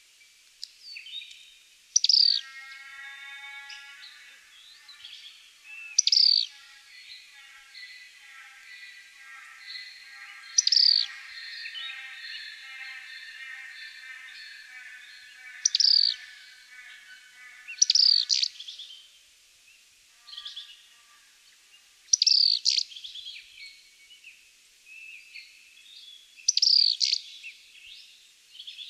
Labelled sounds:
Yellow-billed Tit-Tyrant (Anairetes flavirostris)
- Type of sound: dawn song